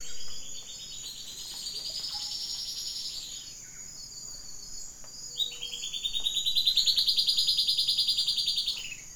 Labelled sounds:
Silvered Antbird (Sclateria naevia)
- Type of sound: song
- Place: Indiana District, Maynas Province, Loreto, Peru
- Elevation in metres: 90
- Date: 2020-03-19 06:30